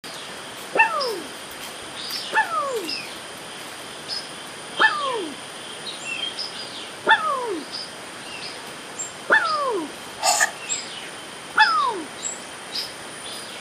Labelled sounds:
Bare-faced Curassow (Crax fasciolata)
- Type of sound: song
- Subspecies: fasciolata
- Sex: female
- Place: Rio Claro region, Poconé, Mato Grosso, Brazil
- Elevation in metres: 120
- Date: 2017-10-17 11:08